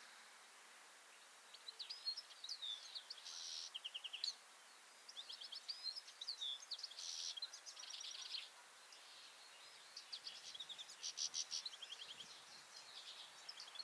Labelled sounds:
European Goldfinch (Carduelis carduelis)
- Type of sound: song